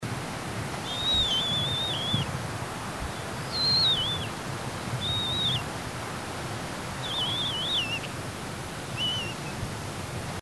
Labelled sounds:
Snowy Owl (Bubo scandiacus)
- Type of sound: call
- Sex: female
- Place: Padjelanta, Sweden
- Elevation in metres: 900
- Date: 1982-07-14
- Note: Ref. tape B 215-218